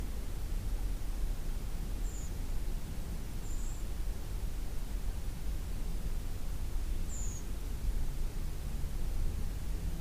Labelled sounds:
Redwing (Turdus iliacus)
- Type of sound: nocturnal flight call
- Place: Nieuwvliet, Sluis, Zeeland, Netherlands
- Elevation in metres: 0
- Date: 2021-10-29 00:14